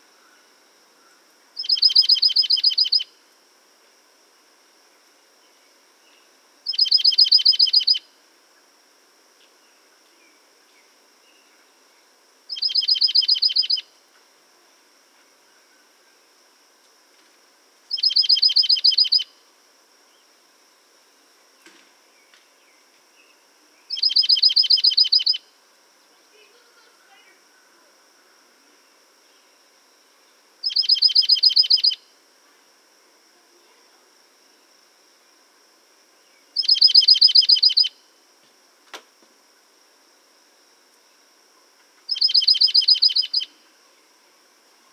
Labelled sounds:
Dark-eyed Junco (Junco hyemalis)
- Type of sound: song